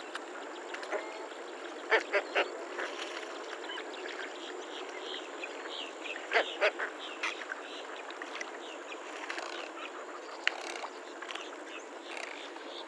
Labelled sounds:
Roseate Spoonbill (Platalea ajaja)
- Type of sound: call